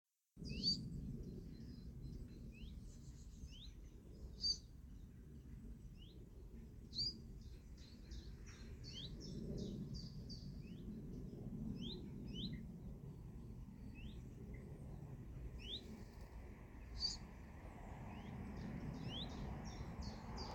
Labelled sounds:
Common Chiffchaff (Phylloscopus collybita)
- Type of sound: call
- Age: juvenile
- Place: Heindonk Hazewinkel (near Willebroek), Antwerp, Flanders, Belgium
- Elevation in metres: 0
- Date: 2022-06-05 12:00
- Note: possible call of juvenile phylloscopus collybita? Bird seen and looked like juvenile, but never heard this kind of call from this species before